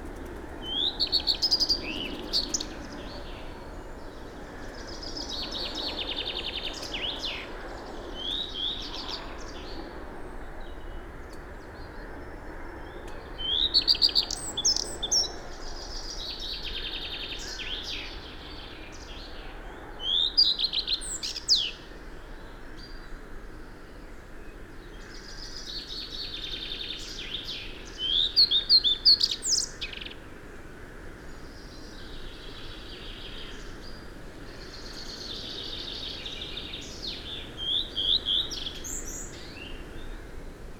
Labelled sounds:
Common Redstart (Phoenicurus phoenicurus)
- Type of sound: song